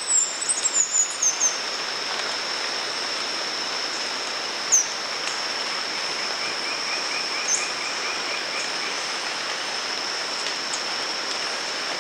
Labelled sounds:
Golden-eyed Flowerpiercer (Diglossa glauca)
- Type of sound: song